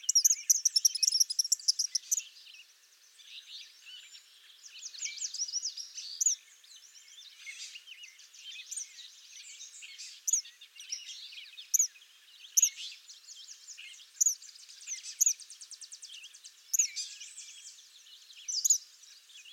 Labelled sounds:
Eastern Kingbird (Tyrannus tyrannus)